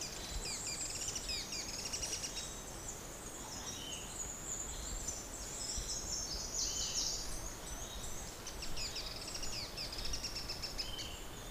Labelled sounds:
Spot-fronted Swift (Cypseloides cherriei)
- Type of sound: flight call